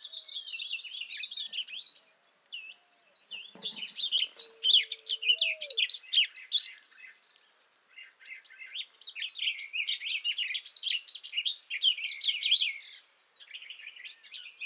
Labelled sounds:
Warbling Vireo (Vireo gilvus)
- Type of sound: song